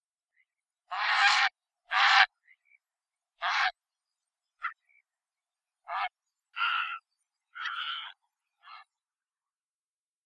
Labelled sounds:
Little Egret (Egretta garzetta)
- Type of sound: alarm call, flight call
- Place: Noirmoutier-en-l'Île, Vendée, Pays de la Loire, France
- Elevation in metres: 0
- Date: 2016-07-25 15:06